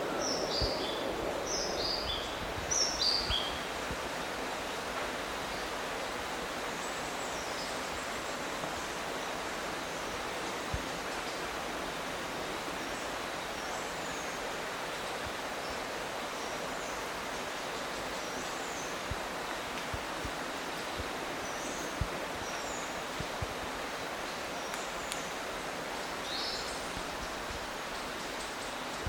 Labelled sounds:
Giant Sunbird (Dreptes thomensis)
- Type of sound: song